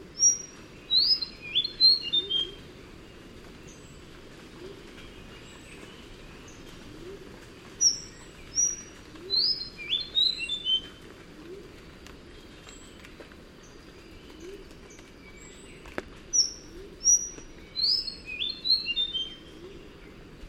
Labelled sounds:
Sulawesi Fantail (Rhipidura teysmanni)
- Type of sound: song